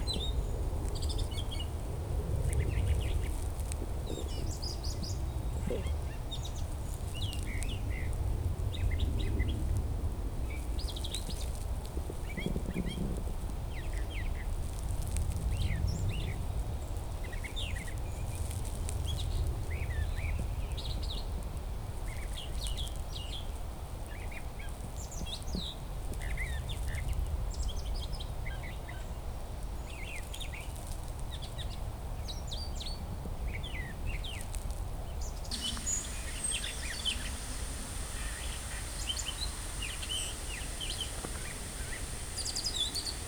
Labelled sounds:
Brown Thrasher (Toxostoma rufum)
- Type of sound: song